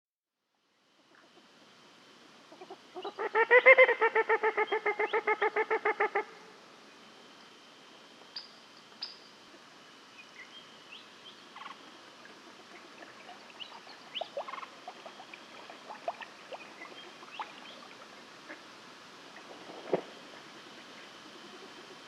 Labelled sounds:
Grey Teal (Anas gracilis)
- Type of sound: call
- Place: Mount Wood Homestead area, Sturt NP, New South Wales, Australia
- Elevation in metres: 130
- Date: 2020-08-27 21:30
- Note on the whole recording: A few soft calls from Pacific Black Duck in the background